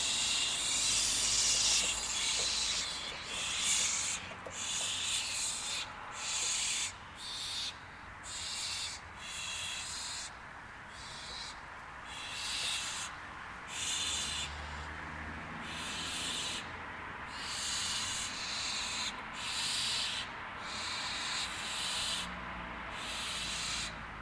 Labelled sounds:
Western Barn Owl (Tyto alba)